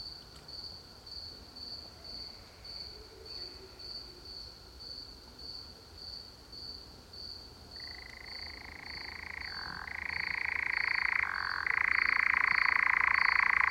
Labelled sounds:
European Nightjar (Caprimulgus europaeus)